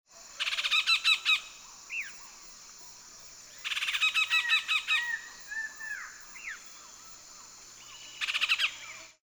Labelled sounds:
Yellow-tufted Woodpecker (Melanerpes cruentatus)
- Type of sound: call
- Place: Yasuní Research Station, Parque Nacional Yasuní, Orellana, Ecuador
- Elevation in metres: 280
- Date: 2011-01-13 8:00